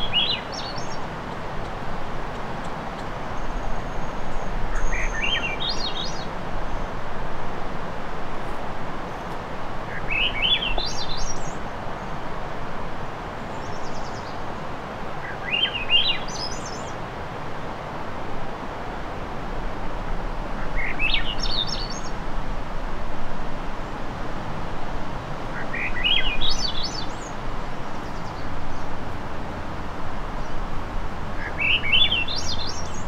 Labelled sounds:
Swainson's Thrush (Catharus ustulatus)
- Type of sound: song